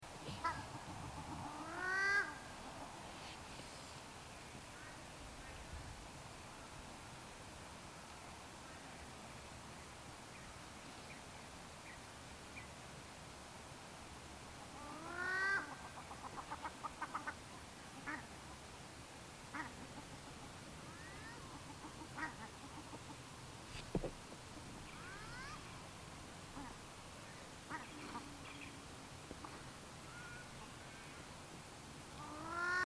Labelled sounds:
Maned Duck (Chenonetta jubata)
- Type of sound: song
- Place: Peter Murrell Conservation Area, Tas, Australia
- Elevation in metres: 60
- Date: 2022-04-18 12:15
- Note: A flock of birds mostly perching on a fallen tree in a lake, several also swimming on the lake